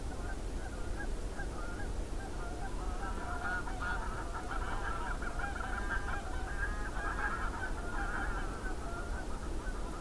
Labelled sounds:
Canada Goose (Branta canadensis)
- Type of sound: nocturnal flight call
- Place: Strandcamping Groede, camping in Zeeland direct aan zee (near Groede), Sluis, Zeeland, Netherlands
- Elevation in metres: 0
- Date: 2020-10-17 03:19
- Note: De opname is niet aangepast. Biotoop bestaat uit velden omzoomd door struiken en bomen om beschutting te bieden, omgeven door: oevers en rietmoerassen, zoet open water, schorren, slikken, duinlandschap en zeekust